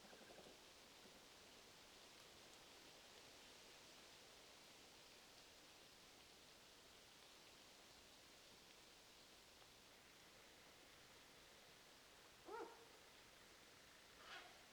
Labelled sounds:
Ural Owl (Strix uralensis)